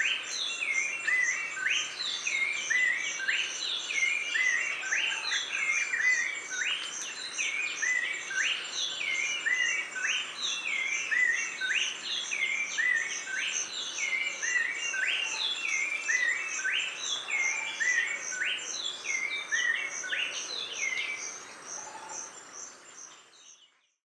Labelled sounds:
Oriole Warbler (Hypergerus atriceps)
- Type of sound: song